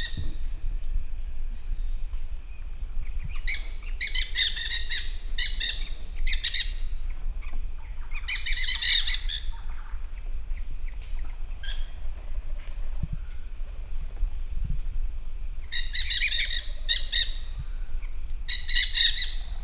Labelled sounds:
Dusky-headed Parakeet (Aratinga weddellii)